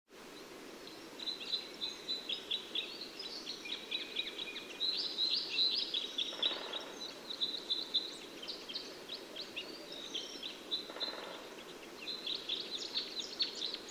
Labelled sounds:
Red Crossbill (Loxia curvirostra)
- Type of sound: call, song
- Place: Tivedens National Park, Västergötland, Sweden
- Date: 2010-04-03 06:32